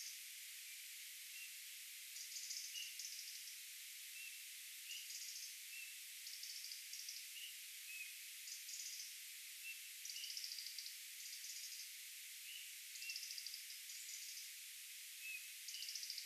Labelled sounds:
European Robin (Erithacus rubecula)
- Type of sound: call